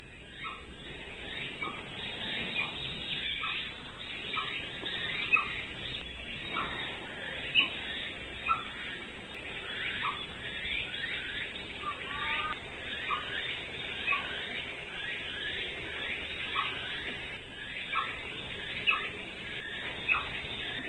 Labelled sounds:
Golden Eagle (Aquila chrysaetos)
- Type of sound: call
- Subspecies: japonica
- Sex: male
- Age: adult
- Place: Morioka Zoological Park ZOOMO, Morioka City, Iwate Prefecture, Japan
- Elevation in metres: 260
- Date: 2022-07-23